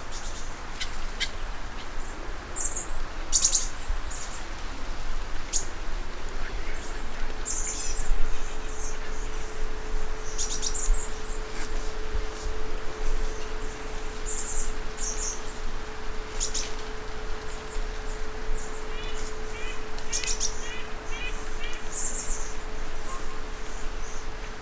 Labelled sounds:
Chestnut-backed Chickadee (Poecile rufescens)
- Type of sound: call